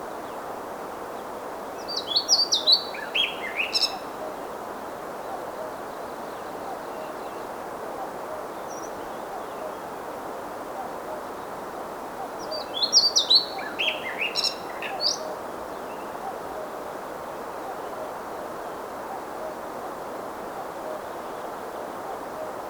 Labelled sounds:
Siberian Rubythroat (Calliope calliope)